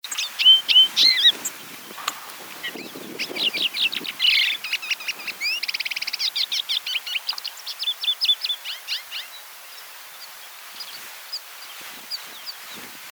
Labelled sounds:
Yellow-rumped Siskin (Spinus uropygialis)
- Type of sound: song
- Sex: male
- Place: Parque Provincial Aconcagua, Luján de Cuyo Department, Mendoza Province, Argentina
- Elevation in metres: 3000
- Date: 2019-01-10 12:00
- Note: About 40ft away in alpine steppe